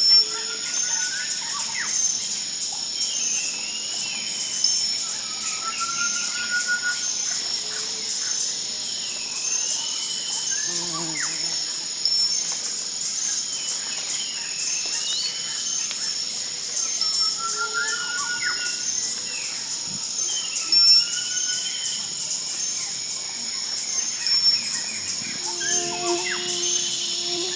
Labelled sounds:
Thicket Antpitta (Hylopezus dives)
- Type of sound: song